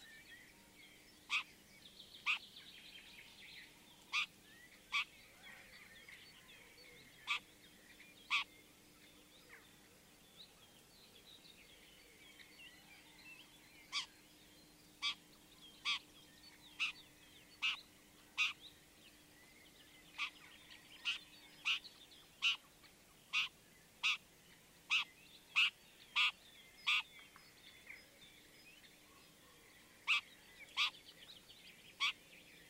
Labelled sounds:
Red-backed Shrike (Lanius collurio)